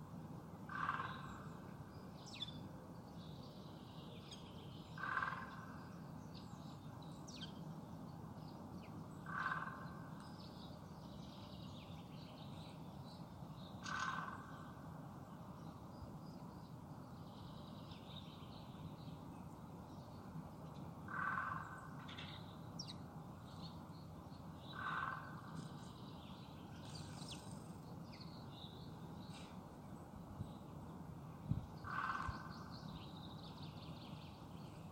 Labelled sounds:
Great Spotted Woodpecker (Dendrocopos major)
- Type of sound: drumming